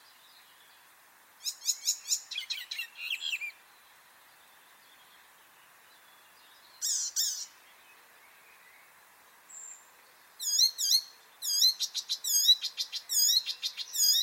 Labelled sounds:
Icterine Warbler (Hippolais icterina)
- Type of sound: song